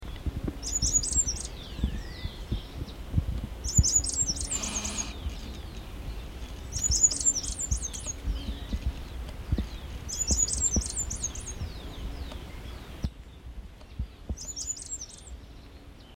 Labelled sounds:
Slaty Flowerpiercer (Diglossa plumbea)
- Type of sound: song
- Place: Sendero Los Quetzales, Chiriqui Province, Panama
- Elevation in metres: 2400
- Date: 2007-08-14 14:00
- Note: First time I've heard this song, the bird was carefully studied and captured on video as well